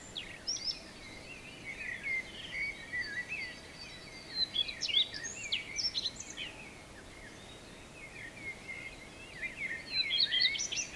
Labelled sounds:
Common Redstart (Phoenicurus phoenicurus)
- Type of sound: song